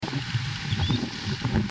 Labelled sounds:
Semipalmated Plover (Charadrius semipalmatus)
- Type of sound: call
- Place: Santa Cruz Cabrália, Santa Cruz Cabrália, Bahia, Brazil
- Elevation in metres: 10
- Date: 2012-04-21 11:30